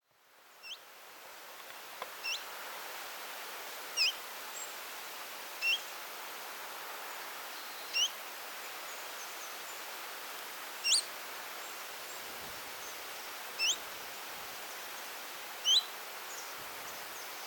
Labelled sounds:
Willow Warbler (Phylloscopus trochilus)
- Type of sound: call
- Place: Landsort, Nynäshamn Municipality, Stockholms län, Sweden
- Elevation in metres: 10
- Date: 2021-09-04 13:30